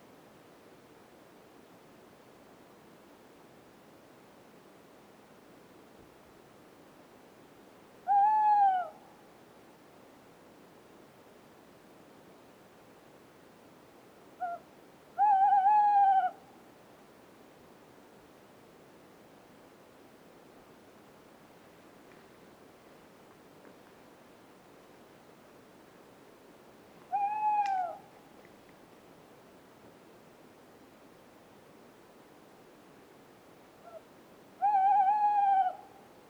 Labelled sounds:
Tawny Owl (Strix aluco)
- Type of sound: song